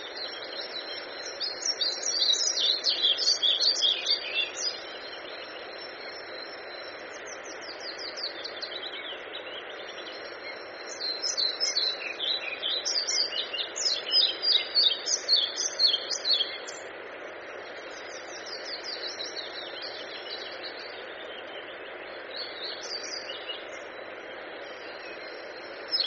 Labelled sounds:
European Pied Flycatcher (Ficedula hypoleuca)
- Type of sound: song